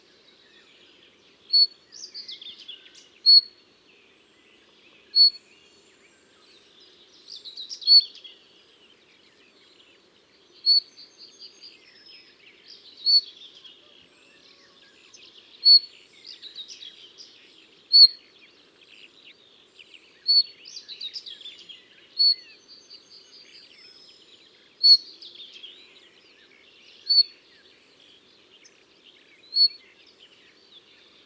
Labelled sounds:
Thrush Nightingale (Luscinia luscinia)
- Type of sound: call
- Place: Penderi, Valles pagasts, Latvia
- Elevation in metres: 40
- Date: 2006-07-02 06:28